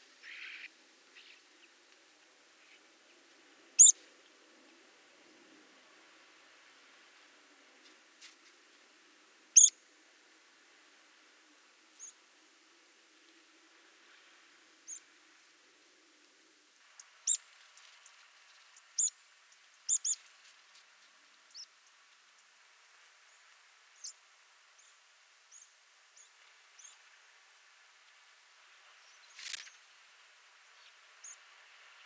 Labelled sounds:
European Rock Pipit (Anthus petrosus)